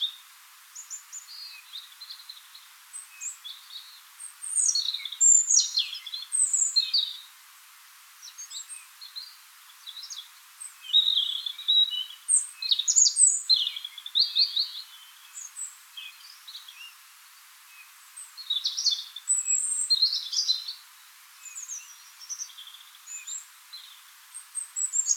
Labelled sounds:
European Robin (Erithacus rubecula)